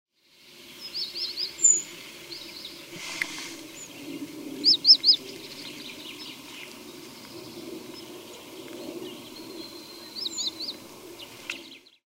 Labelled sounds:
Great Tit (Parus major)
- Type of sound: flight call
- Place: Deidesheim (near Bad Dürkheim), Rhineland-Palatinate, Germany
- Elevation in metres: 190
- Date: 2013-03-28 09:40
- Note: Bird migrating along forest edge bordering extensive farmed vineyards, flying about 20 - 30 m high. Distinctive call. There was a major invasion of Great Tits with this type of call to Germany in winter 2012/2013. The day of the recording was one of the first warm and sunny days in spring with remarkable passerine migration. At least 15 Great tits with this type of call moving north east were noted on this occasion within 5 hours. Recording filtered (low frequencies) to remove noise of an aircraft. Equipment: Telinga Pro 7 Stereo Dat Mic, Sound Devices 702